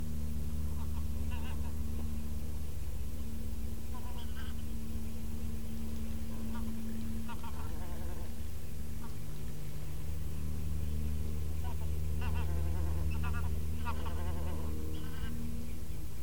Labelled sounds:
Greylag Goose (Anser anser)
- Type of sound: flight call, nocturnal flight call
- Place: Great Britain (near Hunmanby), North Yorkshire, England, United Kingdom
- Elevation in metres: 60
- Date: 2021-02-27 02:24